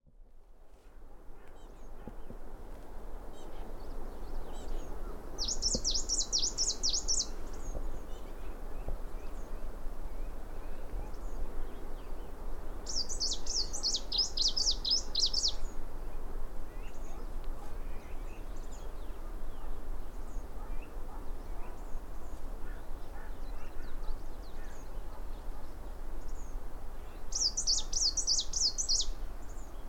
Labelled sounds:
Greenish Warbler (Phylloscopus trochiloides)
- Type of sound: song
- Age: adult
- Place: Jyrgalan - area around village, Kyrgyzstan
- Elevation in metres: 2300
- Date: 2022-07-15 07:00
- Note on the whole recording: Close bird singing strongly from trees on hill